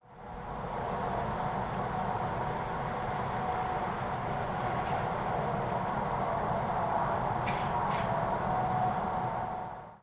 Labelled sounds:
Song Thrush (Turdus philomelos)
- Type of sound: flight call
- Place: Strenzfeld, Salzlandkreis, Sachsen-Anhalt, Germany
- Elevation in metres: 80
- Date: 2016-11-03 23:31